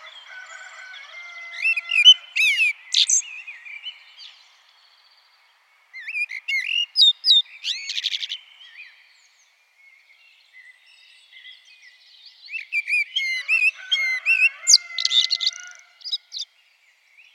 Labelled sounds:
Common Blackbird (Turdus merula)
- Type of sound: song